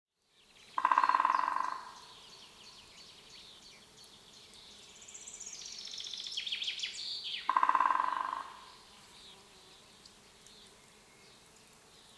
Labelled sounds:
Great Spotted Woodpecker (Dendrocopos major)
- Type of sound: drumming
- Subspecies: poelzami
- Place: Darkesh, Maneh Va Samalqan, North Khorasan Province, Iran
- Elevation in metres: 1800
- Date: 2022-04-29 17:50
- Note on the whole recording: High-pass filtered. ls-5 + clippy em272